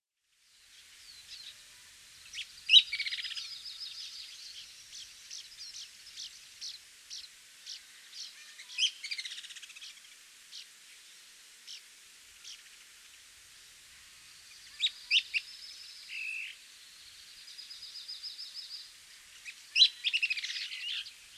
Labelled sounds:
Creamy-crested Spinetail (Cranioleuca albicapilla)
- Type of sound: song
- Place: Apaya-Andamarca road, Junín, Peru
- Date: 2008-08-06 06:15
- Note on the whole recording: ID certainty 100%. (Archiv. tape 537 side A track 183 seq. A)